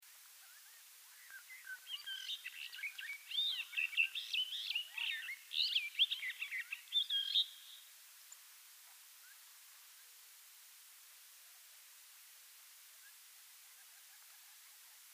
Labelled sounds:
Grey Thrasher (Toxostoma cinereum)
- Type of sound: song
- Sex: male
- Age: adult
- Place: W of San Matias, Baja California, Mexico
- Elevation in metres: 900
- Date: 2021-05-20 05:46
- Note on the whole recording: when seen, singing intermittently from an agave stalk, where foraging in the flowers; sunrise; recently-located population, subspecies presumably mearnsi, but ??; interval shortened at 1:42, after which seen once singing from a high stalk, but moving long distances rapidly; first song a fragment; interval shortened at 4:14, now actual sunrise over the mountains; best after 3:40; this is West of San Matias in Valle de la Trinidad drainage